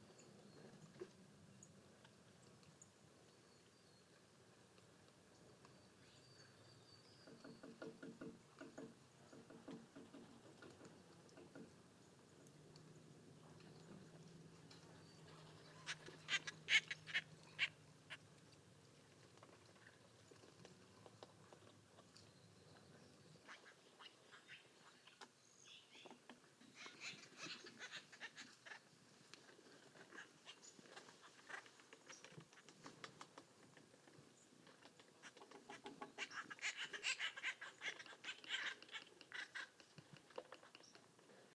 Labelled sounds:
Acorn Woodpecker (Melanerpes formicivorus)
- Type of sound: call